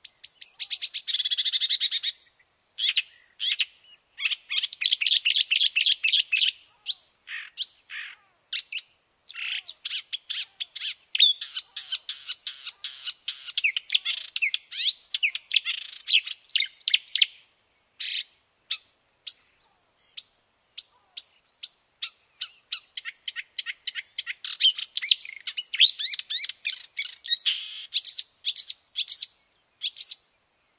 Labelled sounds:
Marsh Warbler (Acrocephalus palustris)